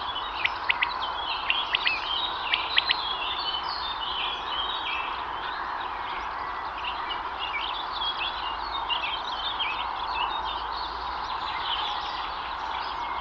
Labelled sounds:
Common Quail (Coturnix coturnix)
- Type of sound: flight call